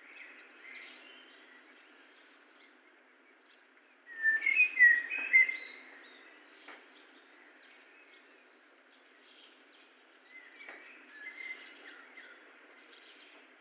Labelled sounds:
Common Blackbird (Turdus merula)
- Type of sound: song